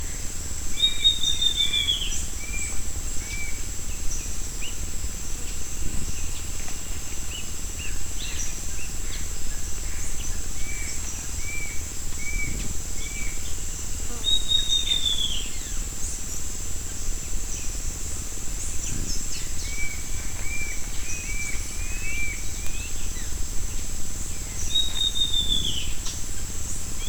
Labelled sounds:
Southern Chestnut-tailed Antbird (Sciaphylax hemimelaena)
- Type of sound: song
- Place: CICRA, PE, Peru
- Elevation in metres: 350
- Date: 2007-10-04 07:49
- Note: track T1380. Habitat: Carrizo/Terra firme. Weather: humid, cloudy/smoky. Perch height: 8m. Distance to observer: 15m. Id-ed by: Voice. Sex of main vocalizer: ?. Number vocalizing: 1